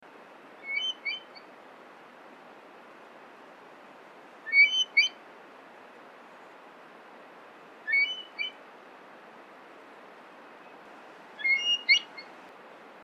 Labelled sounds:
Mountain Hawk-Eagle (Nisaetus nipalensis)
- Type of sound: call
- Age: adult
- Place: Fushan Botanical Garden, Yilan County, Taiwan
- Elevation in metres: 600
- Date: 2018-12-17 13:30
- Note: 3 Mountain Hawk-eagle were soaring together, 2 were adult and 1 was immature. One of them kept calling many times, but not sure which one was calling